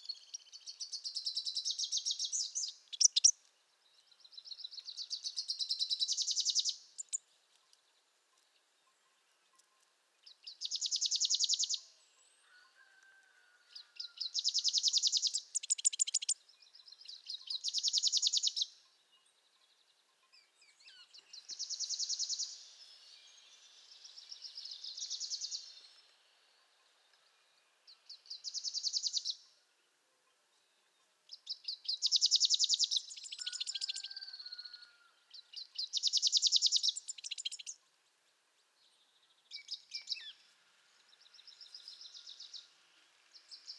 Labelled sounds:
Rufous-capped Warbler (Basileuterus rufifrons)